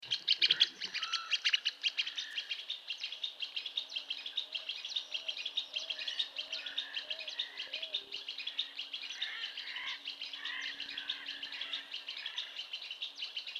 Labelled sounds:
Greater Wagtail-Tyrant (Stigmatura budytoides)
- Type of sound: duet, song
- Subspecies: budytoides
- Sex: female, male
- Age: adult
- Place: Reserva Paraba Frente Roja (Armonia), Departamento de Cochabamba, Bolivia
- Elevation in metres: 1500
- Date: 2021-11-21 06:51
- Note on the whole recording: two bird duet from interior perches to almost semi-exposed perches on top of 4 m Prosopis-like shrub; another pair counter-singing behind me; a fragment at the start (C), then a natural interval until the next duet, really boring and I moved some, until 3:08 start up of other birds prompted a full duet at 3:18 of the birds I was on (A, the cleanest I got)